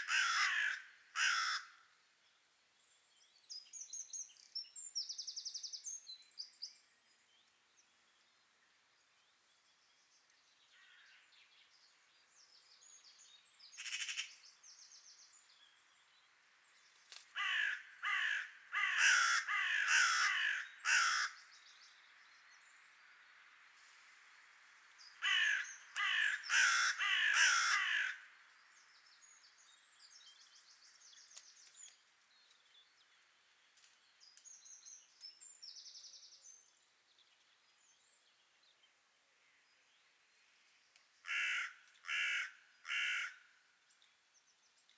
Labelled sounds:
Carrion Crow (Corvus corone)
- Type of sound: alarm call